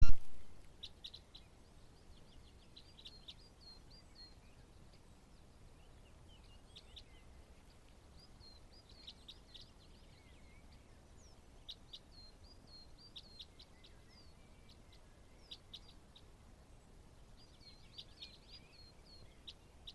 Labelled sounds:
Red Crossbill (Loxia curvirostra)
- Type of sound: call, flight call, flight calls
- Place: Gisclareny, Spain
- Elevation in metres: 1400
- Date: 2011-06-20 08:30